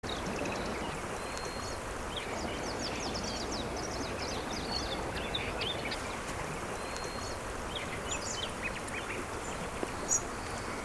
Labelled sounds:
Common Sandpiper (Actitis hypoleucos)
- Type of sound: call
- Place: Temirlan, Ordabasy District, South Kazakhstan, Kazakhstan
- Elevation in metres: 280
- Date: 2014-05-15 06:00